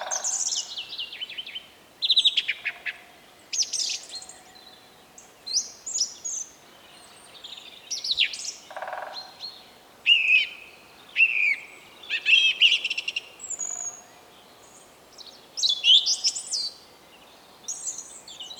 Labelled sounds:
Song Thrush (Turdus philomelos)
- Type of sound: song